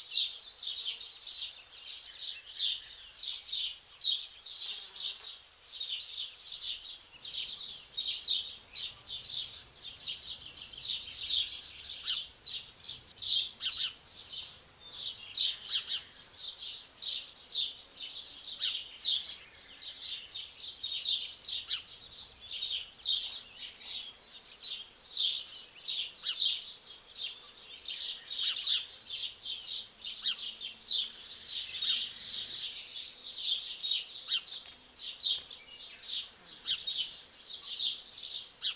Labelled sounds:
House Sparrow (Passer domesticus)